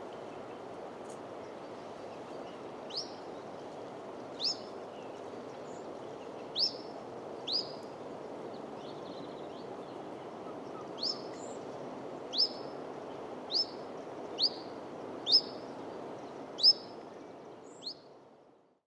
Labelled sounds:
Common Chiffchaff (Phylloscopus collybita)
- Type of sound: call